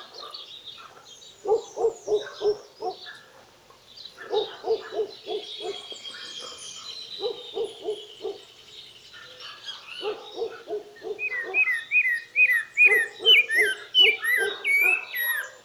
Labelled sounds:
Rufous-bellied Thrush (Turdus rufiventris)
- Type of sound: song